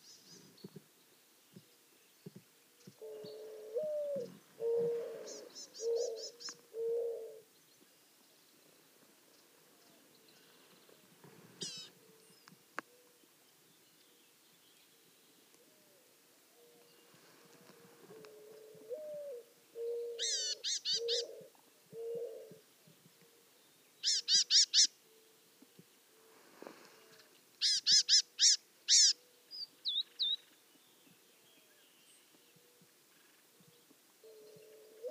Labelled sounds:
Mourning Dove (Zenaida macroura)
- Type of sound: song